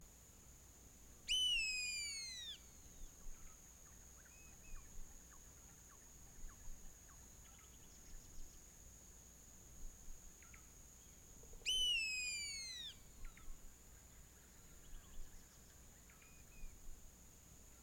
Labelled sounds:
Grey-lined Hawk (Buteo nitidus)
- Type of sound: call
- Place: SFF Los Colorados, San Juan de Nepomuceno, Bolívar, Colombia
- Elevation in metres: 300
- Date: 1996-08-01